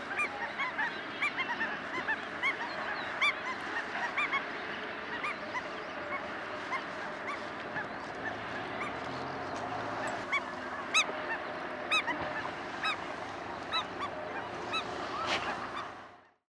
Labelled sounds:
Indian Skimmer (Rynchops albicollis)
- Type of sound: call